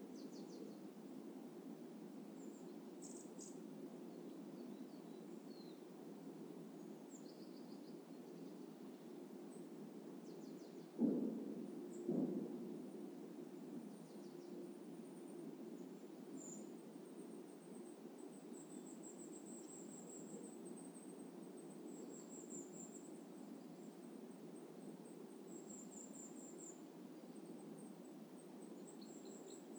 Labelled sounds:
Marsh Tit (Poecile palustris)
- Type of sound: call